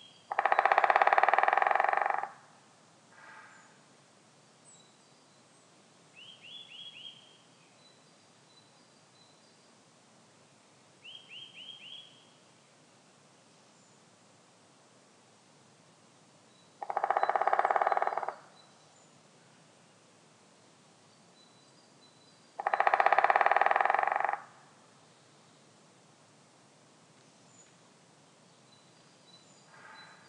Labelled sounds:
White-backed Woodpecker (Dendrocopos leucotos)
- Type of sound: drumming